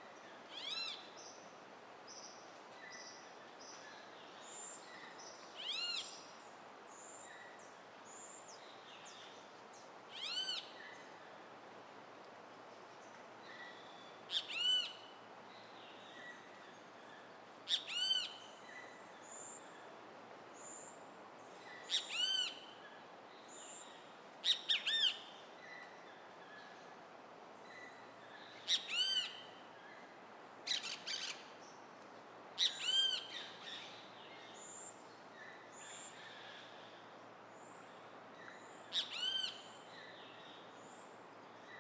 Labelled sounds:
Great Kiskadee (Pitangus sulphuratus)
- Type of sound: song